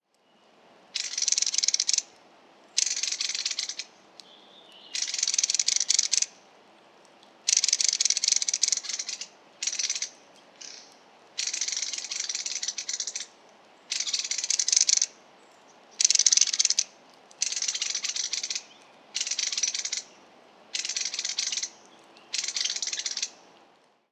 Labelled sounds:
Mistle Thrush (Turdus viscivorus)
- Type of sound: flight call
- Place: Kåddis, Umeå, Västerbottens län, Sweden
- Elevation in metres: 60
- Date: 2021-09-24 09:00